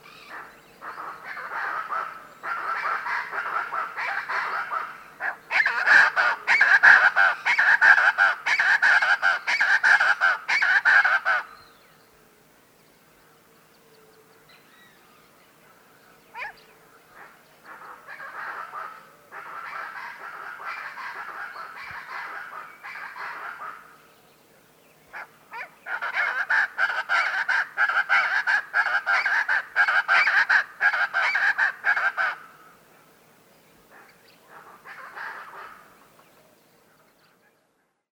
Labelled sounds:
Chaco Chachalaca (Ortalis canicollis)
- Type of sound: song